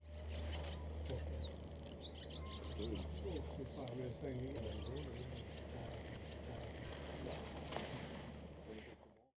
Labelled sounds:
Ortolan Bunting (Emberiza hortulana)
- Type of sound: flight call
- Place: Ölands södra udde, Mörbylånga Municipality, Kalmar län, Sweden
- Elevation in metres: 0
- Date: 2022-05-22 07:00
- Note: Continous sound recording during migration watch. The bird was identified afterwards. Not seen